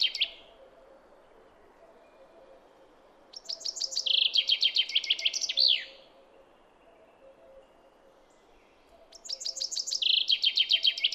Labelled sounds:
Common Chaffinch (Fringilla coelebs)
- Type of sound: song